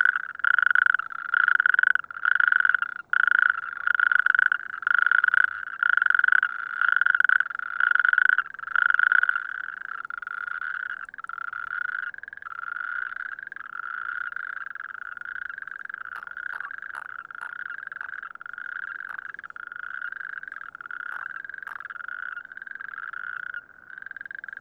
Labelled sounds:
Natterjack Toad (Epidalea calamita)
- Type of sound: territorial call